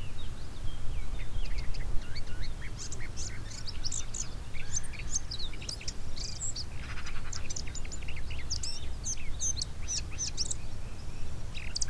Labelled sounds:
Eurasian Blackcap (Sylvia atricapilla)
- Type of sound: song